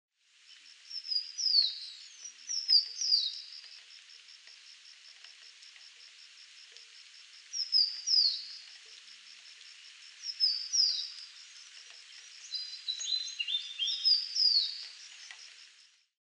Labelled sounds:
Green Iora (Aegithina viridissima)
- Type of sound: song
- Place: Kawag Danum, Sabah, Borneo, Malaysia
- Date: 2017-02-18 06:30